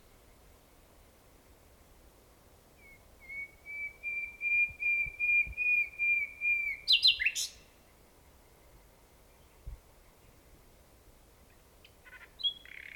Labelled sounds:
Common Nightingale (Luscinia megarhynchos)
- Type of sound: song